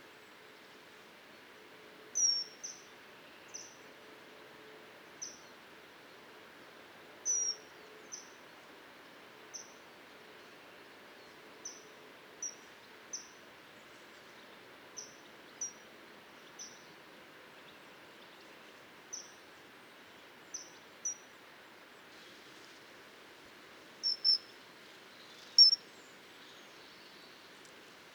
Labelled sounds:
Common Kingfisher (Alcedo atthis)